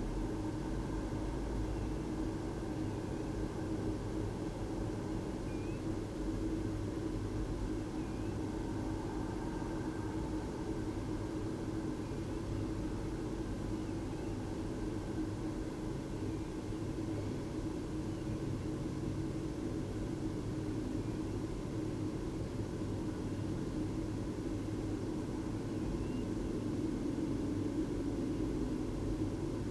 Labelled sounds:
Grey Plover (Pluvialis squatarola)
- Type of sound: nocturnal flight call